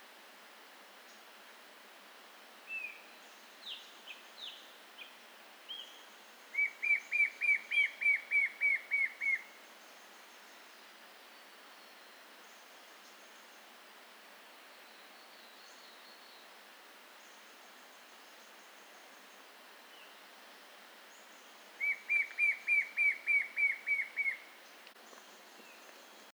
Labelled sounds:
White-shouldered Fire-eye (Pyriglena leucoptera)
- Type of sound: song